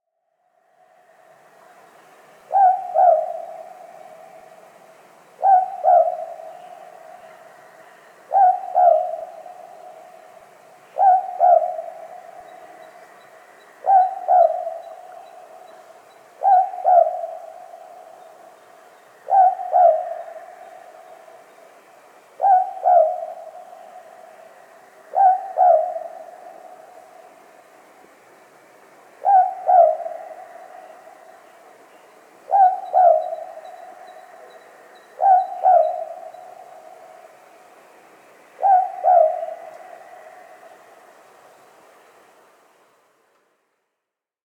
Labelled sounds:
Australian Boobook (Ninox boobook)
- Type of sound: song
- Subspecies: boobook
- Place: Burralow Creek Campground, Blue Mountains, Australia
- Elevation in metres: 320
- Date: 2017-10-15 20:30